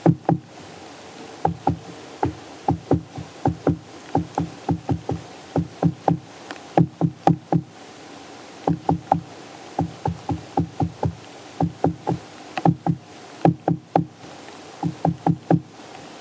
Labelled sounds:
Black Woodpecker (Dryocopus martius)
- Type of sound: drumming